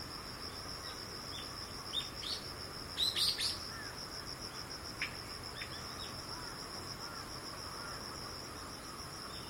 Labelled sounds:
Brown-eared Bulbul (Hypsipetes amaurotis)
- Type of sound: call
- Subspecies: pryeri
- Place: Kin, Okinawa, Japan
- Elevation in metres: 0
- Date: 2014-09-01 07:00